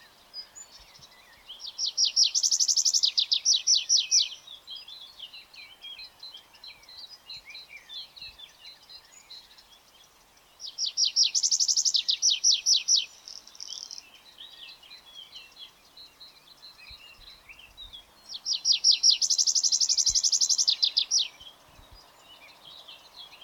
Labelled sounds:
Tree Pipit (Anthus trivialis)
- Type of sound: song